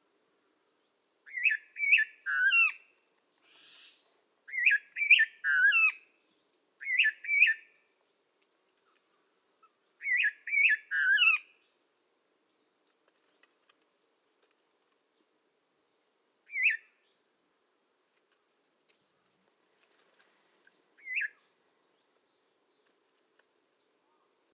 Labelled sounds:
Plain Laughingthrush (Pterorhinus davidi)
- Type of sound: song